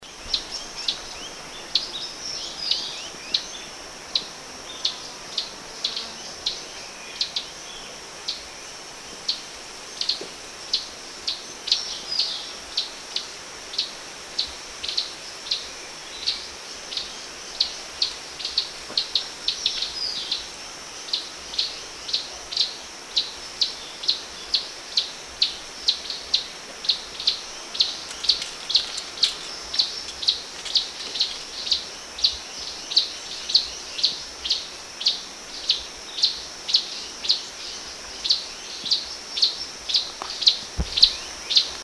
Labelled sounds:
White-tailed Nuthatch (Sitta himalayensis)
- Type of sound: call
- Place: Yongkola, Bhutan
- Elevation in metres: 1600
- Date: 2012-11-17 14:00